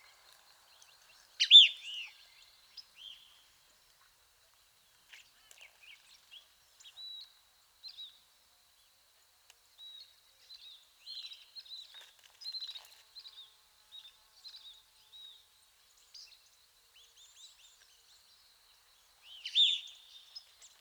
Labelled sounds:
Cassin's Kingbird (Tyrannus vociferans)
- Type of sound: call